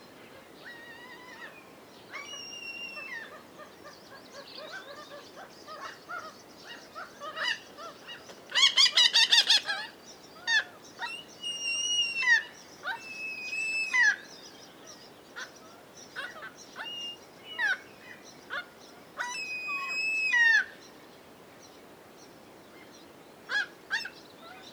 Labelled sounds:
Common Gull (Larus canus)